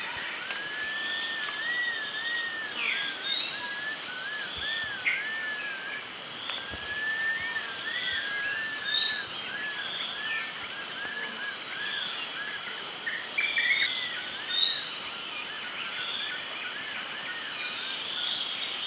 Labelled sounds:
Little Green Pigeon (Treron olax)
- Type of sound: song
- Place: Jerantut District (near Kuala Tahan), Pahang, Malaysia
- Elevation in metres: 80
- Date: 1984-04-25 07:45
- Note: Several birds in fruiting trees at forest edge, Kuala Tahan